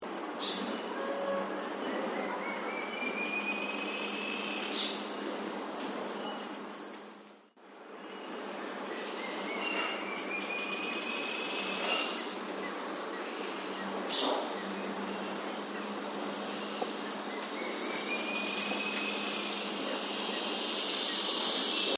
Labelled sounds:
Blue-necked Jacamar (Galbula cyanicollis)
- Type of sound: song
- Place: Cristalino Jungle Lodge, MT, Brazil
- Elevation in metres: 260
- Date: 2011-11-02 07:36
- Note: Noise below 120 Hz filtered, and signal amped 10dB. Short break was about 20 sec. Natural song from bird just off the lodge grounds, recorded from inside my dorm room out the window!